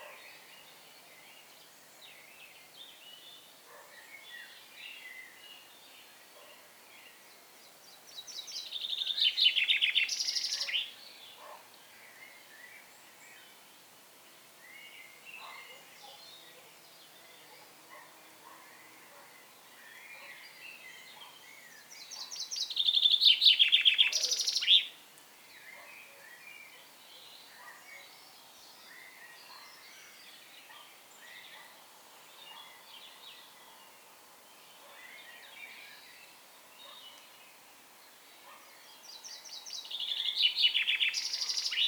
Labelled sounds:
Common Chaffinch (Fringilla coelebs)
- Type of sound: song